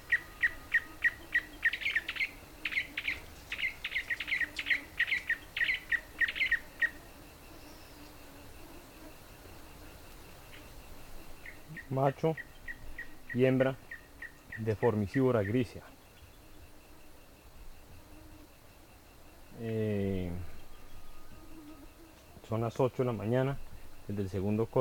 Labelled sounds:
Southern White-fringed Antwren (Formicivora grisea)